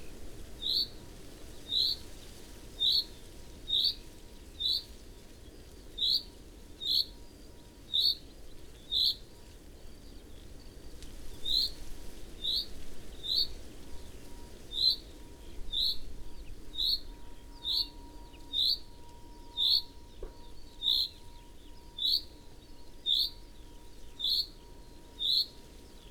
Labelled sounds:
Common Chaffinch (Fringilla coelebs)
- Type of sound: call